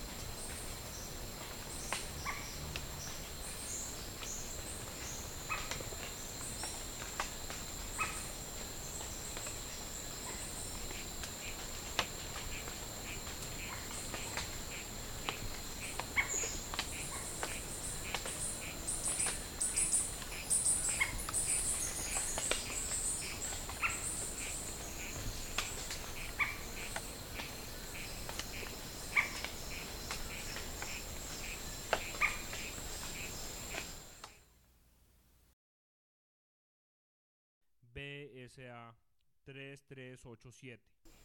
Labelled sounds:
Pompadour Cotinga (Xipholena punicea)